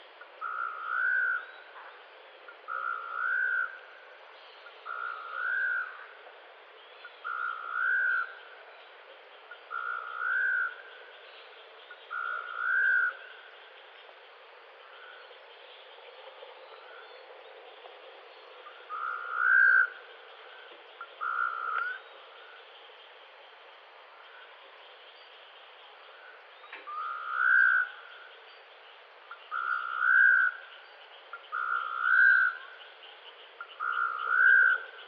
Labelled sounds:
Hispaniolan Nightjar (Antrostomus ekmani)
- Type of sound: song
- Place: La Placa, Independencia, Dominican Republic
- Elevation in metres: 500
- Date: 2016-03-19 20:30